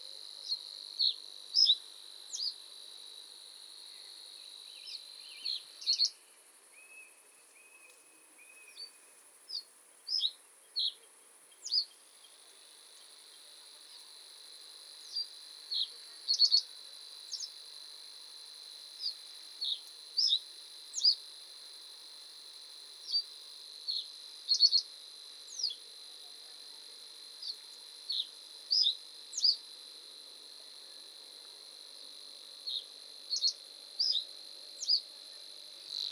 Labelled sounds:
Common Reed Bunting (Emberiza schoeniclus)
- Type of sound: song